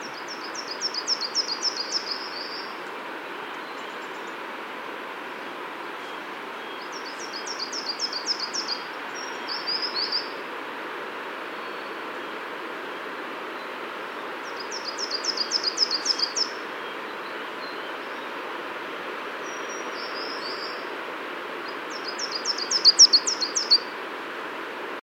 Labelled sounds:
Coal Tit (Periparus ater)
- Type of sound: song
- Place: Nanheng, Taiwan
- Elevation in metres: 1400
- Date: 2020-05-14 06:00